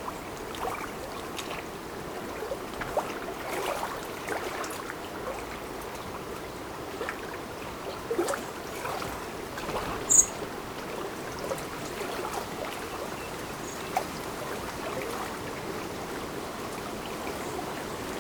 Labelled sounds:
Common Blackbird (Turdus merula)
- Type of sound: call